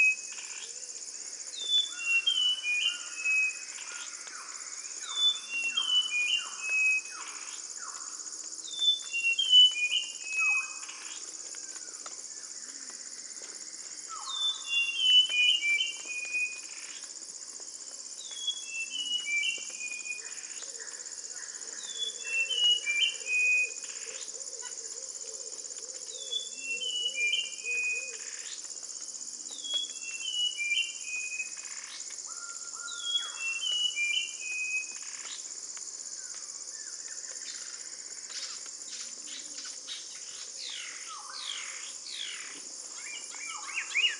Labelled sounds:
Rusty Mouse-warbler (Origma murina)
- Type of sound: song